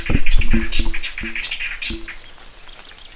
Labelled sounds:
Stripe-backed Wren (Campylorhynchus nuchalis)
- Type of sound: song
- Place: Santuario de fauna y flora los Colorados, San Juán Nepomuceno, Bolívar, Colombia
- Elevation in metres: 260
- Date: 2017-08-06 06:30
- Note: same small familiar group as XC382480